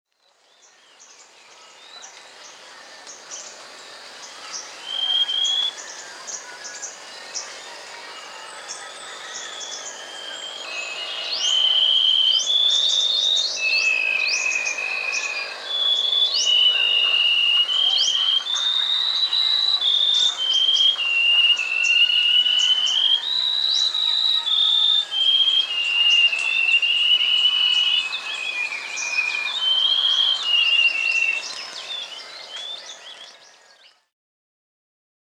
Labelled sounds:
Black Shama (Copsychus cebuensis)
- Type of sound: song
- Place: Cebu (near Cebu City), Cebu, Central Visayas, Philippines
- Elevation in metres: 750